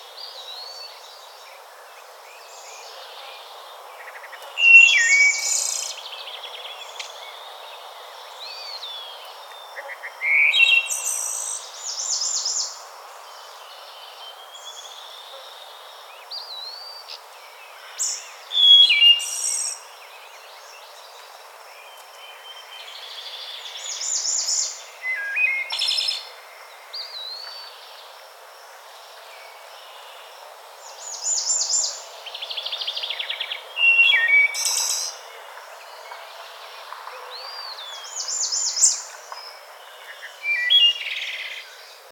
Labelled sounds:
Wood Thrush (Hylocichla mustelina)
- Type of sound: song